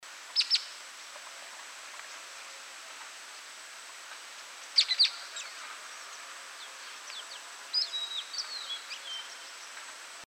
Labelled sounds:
Blue-rumped Parrot (Psittinus cyanurus)
- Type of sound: flight call
- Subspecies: pontius
- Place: North Siberut, Kepulauan Mentawai, West Sumatra, Indonesia
- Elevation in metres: 50
- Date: 2019-08-23 10:08